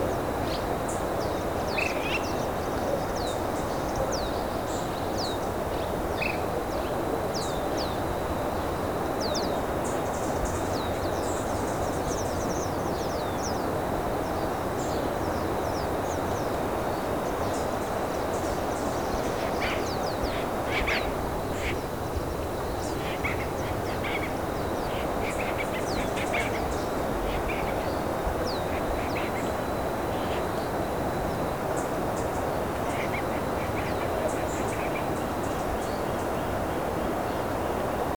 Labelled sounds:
Roadside Hawk (Rupornis magnirostris)
- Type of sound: flight call